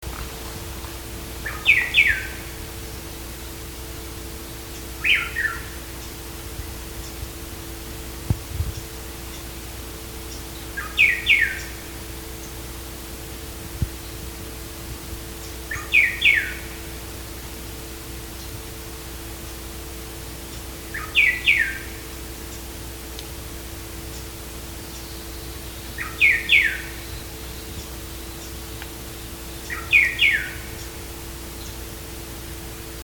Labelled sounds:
Rosy Thrush-tanager (Rhodinocichla rosea)
- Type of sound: song
- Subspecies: schistacea
- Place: La Bajada, San Blas, Nayarit, Mexico
- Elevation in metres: 230
- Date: 2005-12-20 09:15